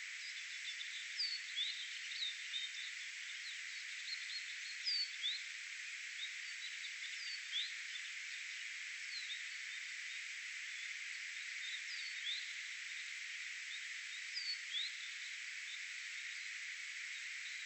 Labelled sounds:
Great Tit (Parus major)
- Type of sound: call